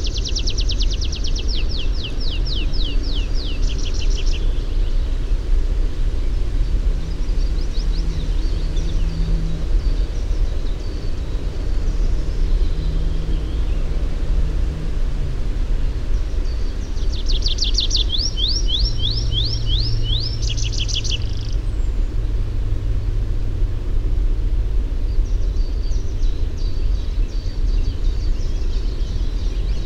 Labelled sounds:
Tree Pipit (Anthus trivialis)
- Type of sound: song